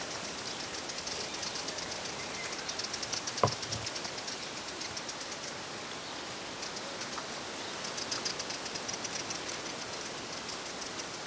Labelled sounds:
Sardinian Warbler (Curruca melanocephala)
- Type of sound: alarm call
- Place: Santa Maria (near Tavira), Tavira, Faro, Portugal
- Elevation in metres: 10
- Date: 2019-05-10 18:28